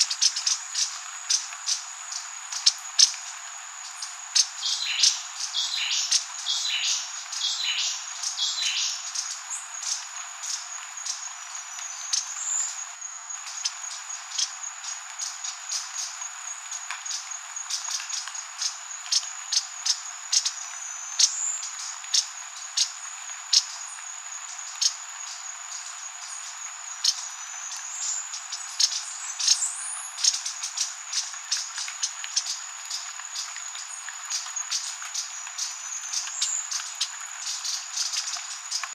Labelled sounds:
Dusky-faced Tanager (Mitrospingus cassinii)